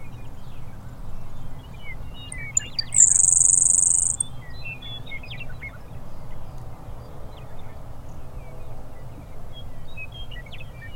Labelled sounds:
Grasshopper Sparrow (Ammodramus savannarum)
- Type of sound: song